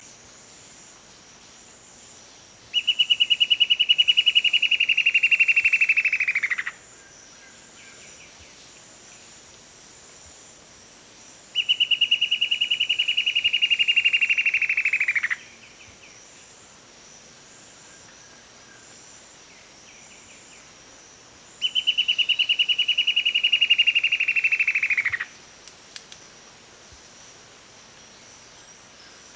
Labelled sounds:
White-browed Antbird (Myrmoborus leucophrys)
- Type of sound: song
- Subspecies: leucophrys
- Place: Rio Cristalino Jungle Lodge, Mato Grosso, Brazil
- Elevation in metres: 200
- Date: 2005-07-22 15:00